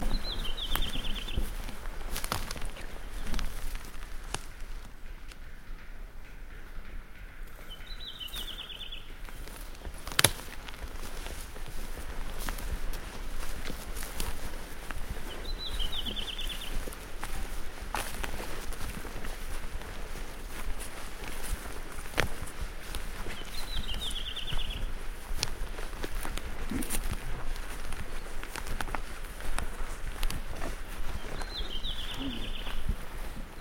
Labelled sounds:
Red-flanked Bluetail (Tarsiger cyanurus)
- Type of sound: song
- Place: Achzhalchinyy khorsho, Erdene, Töv, Mongolia
- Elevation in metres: 2000
- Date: 2023-05-15 07:18